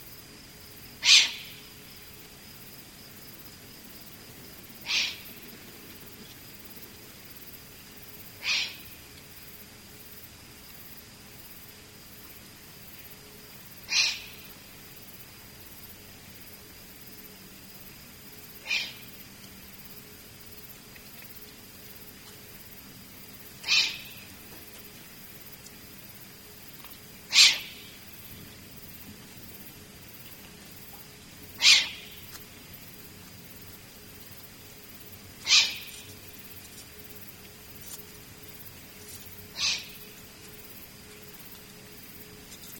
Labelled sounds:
Eurasian Eagle-Owl (Bubo bubo)
- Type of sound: call